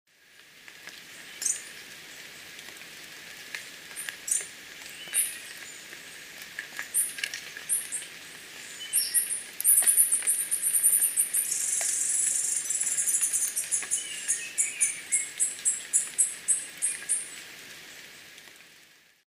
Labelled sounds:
Yellow-throated Bush Tanager (Chlorospingus flavigularis)
- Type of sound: call
- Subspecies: marginatus
- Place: Esmeraldas: Río Negro Chico, S of Alto Tambo, Ecuador
- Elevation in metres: 1100